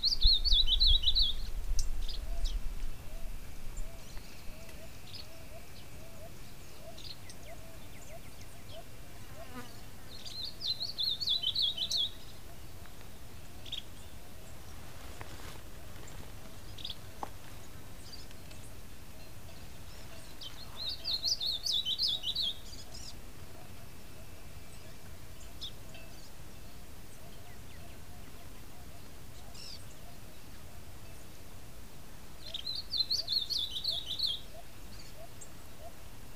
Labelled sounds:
Ultramarine Grosbeak (Cyanoloxia brissonii)
- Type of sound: song